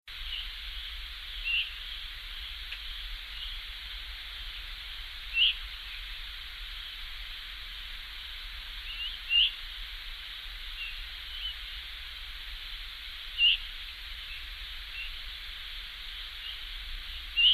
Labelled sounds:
Veery (Catharus fuscescens)
- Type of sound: flight call
- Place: Elkins Park, PA, United States
- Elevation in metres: 60
- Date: 2010-09-06 05:26
- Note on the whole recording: nocturnal